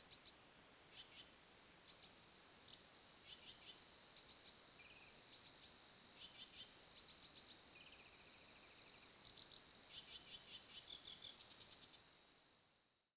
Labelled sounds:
Sedge Warbler (Acrocephalus schoenobaenus)
- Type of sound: song